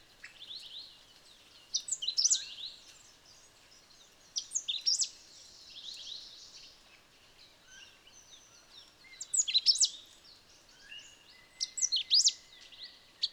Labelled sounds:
Tytler's Leaf Warbler (Phylloscopus tytleri)
- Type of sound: song